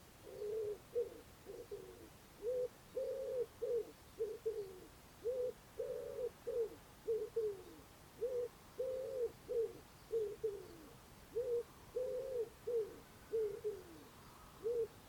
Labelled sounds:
Common Wood Pigeon (Columba palumbus)
- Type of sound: song
- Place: Fay-aux-Loges, Loiret, Centre-Val de Loire, France
- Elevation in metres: 110
- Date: 2019-07-18 05:50